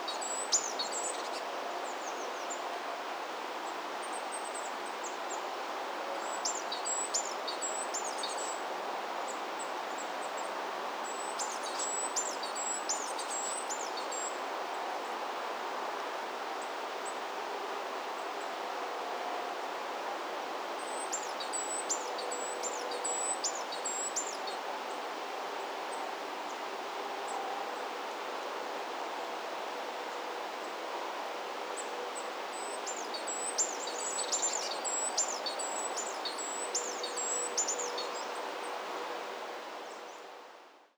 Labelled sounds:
Great Tit (Parus major)
- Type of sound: subsong